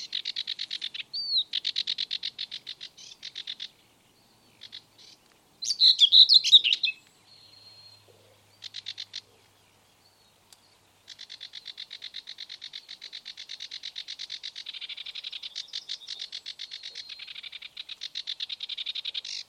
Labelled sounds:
Common Whitethroat (Curruca communis)
- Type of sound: song